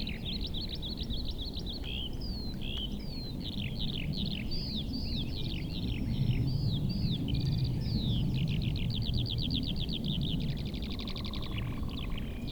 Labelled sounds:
Eurasian Skylark (Alauda arvensis)
- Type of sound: song